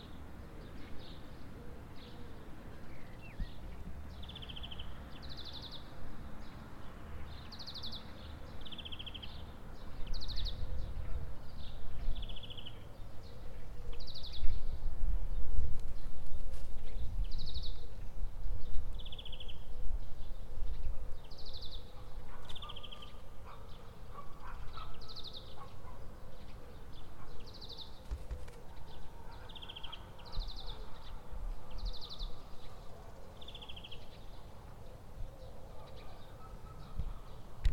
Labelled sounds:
European Greenfinch (Chloris chloris)
- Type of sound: song